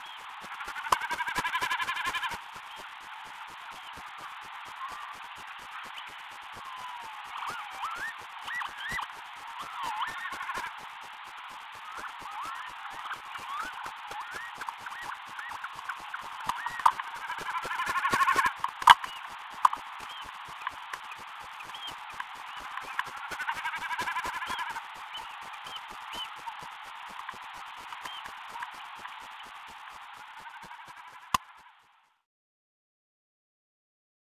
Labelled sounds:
Common Snipe (Gallinago gallinago)
- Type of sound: song